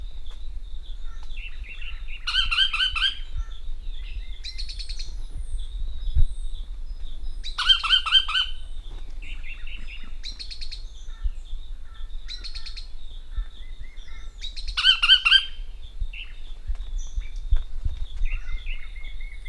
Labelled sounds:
White-eyed Foliage-gleaner (Automolus leucophthalmus)
- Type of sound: song
- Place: Bandeira, Minas Gerais, Brazil
- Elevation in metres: 400
- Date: 2016-09-19 07:00